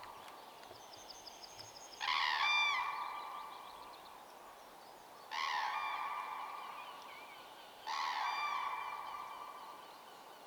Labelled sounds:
Common Crane (Grus grus)